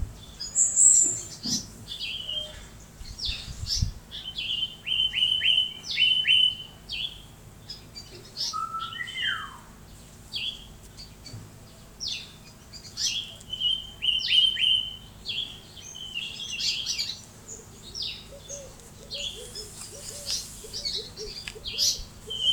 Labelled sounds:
African Paradise Flycatcher (Terpsiphone viridis)